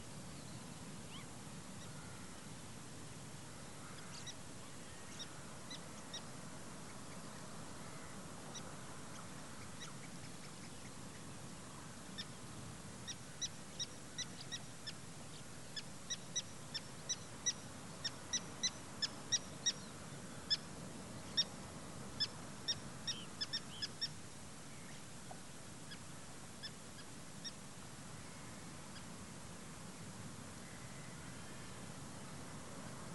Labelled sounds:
Common Tern (Sterna hirundo)
- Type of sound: call
- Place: Coddstown, Wexford, County Wexford, Ireland
- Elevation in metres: 0
- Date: 2022-04-30 07:30